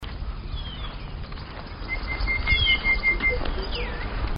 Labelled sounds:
Golden Babbler (Cyanoderma chrysaeum)
- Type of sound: call
- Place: Pangolakha WLS, East Sikkim, Sikkim, India
- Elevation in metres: 2500
- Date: 2019-04-17 16:22